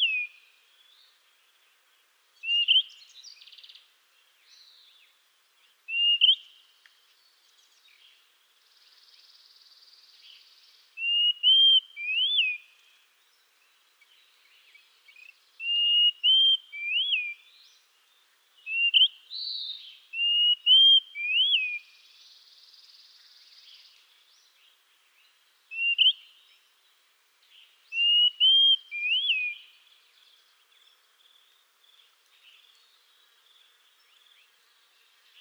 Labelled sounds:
Greater Pewee (Contopus pertinax)
- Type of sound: song